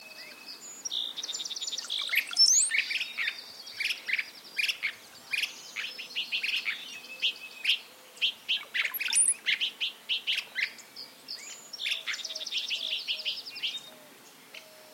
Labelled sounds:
Nutting's Flycatcher (Myiarchus nuttingi)
- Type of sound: call
- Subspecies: inquietus
- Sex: female, male
- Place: Bill Williams River NWR, Arizona, United States
- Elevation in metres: 150
- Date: 2013-04-21 07:20
- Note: Documentation of family group for first U.S. breeding record, same birds as XC131082. Interaction calls from pair perched in treetops above the fledglings. At least one fledgling can barely be heard calling "wheep"